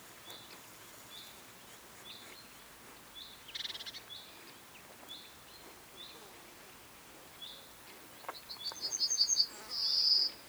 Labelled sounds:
Yellowhammer (Emberiza citrinella)
- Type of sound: song